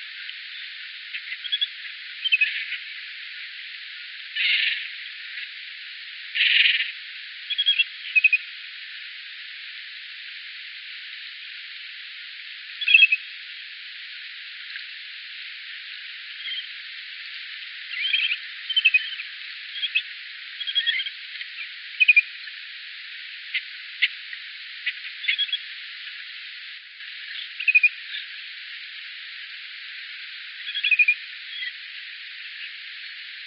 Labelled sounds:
Little Grebe (Tachybaptus ruficollis)
- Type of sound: call